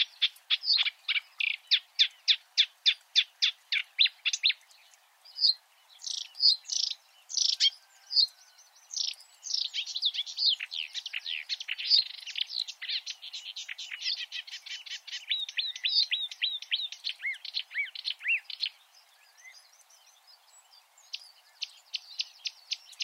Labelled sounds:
Marsh Warbler (Acrocephalus palustris)
- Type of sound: song